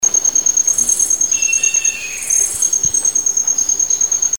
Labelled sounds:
Cinnamon Woodpecker (Celeus loricatus)
- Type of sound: call
- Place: Esmeraldas: Reserva Canandé 560 m, Ecuador
- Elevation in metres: 560
- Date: 2021-11-18 12:30